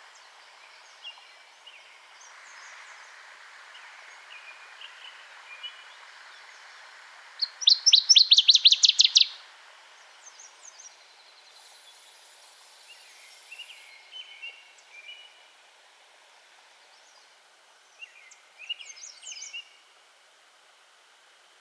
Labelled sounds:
Northern Waterthrush (Parkesia noveboracensis)
- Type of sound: song